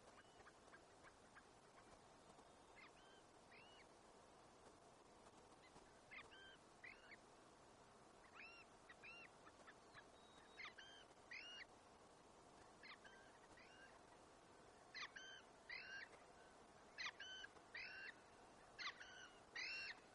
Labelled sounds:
White-tailed Ptarmigan (Lagopus leucura)
- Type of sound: call, ground challenge
- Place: Backside Lake, Denali National Park, Alaska, United States
- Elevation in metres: 863
- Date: 2014-05-06 07:08
- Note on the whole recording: Sparsely-vegetated talus and stream sediment near the base of Mount Church. Site was within close proximity to Backside Lake and the Ruth Glacier. Clearest section begins around 04:34